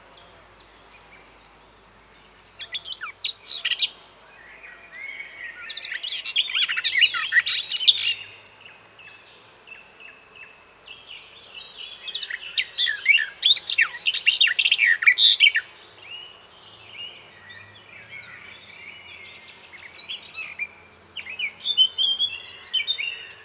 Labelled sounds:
Garden Warbler (Sylvia borin)
- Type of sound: song